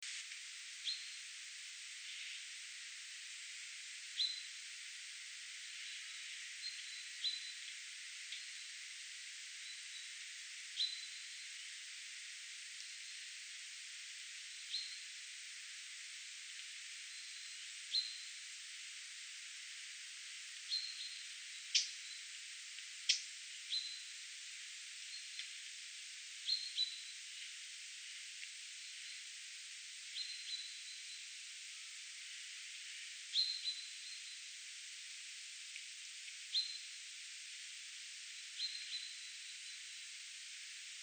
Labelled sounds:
Great Tit (Parus major)
- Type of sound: call
- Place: Augsburg, Siebenbrunn-Süd north, Germany
- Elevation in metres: 500
- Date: 2016-09-14 07:00